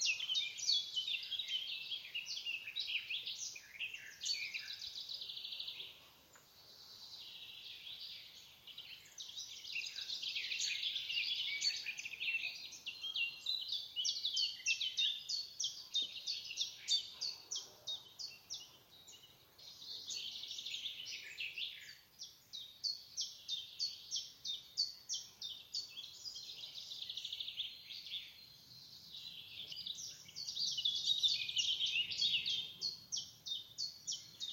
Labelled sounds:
Common Chiffchaff (Phylloscopus collybita)
- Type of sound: song